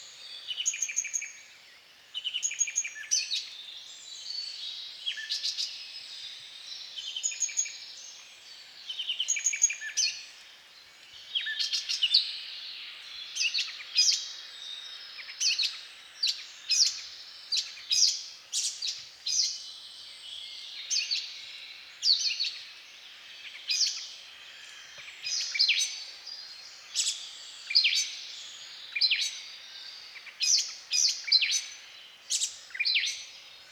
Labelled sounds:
Eurasian Blackcap (Sylvia atricapilla)
- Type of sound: aberrant, imitation, subsong
- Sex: male
- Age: adult
- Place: Arrondissement de Montbard (near Chassey), Côte-d'Or, Bourgogne-Franche-Comté, France
- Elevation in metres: 340
- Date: 2023-05-25 07:00
- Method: in the hand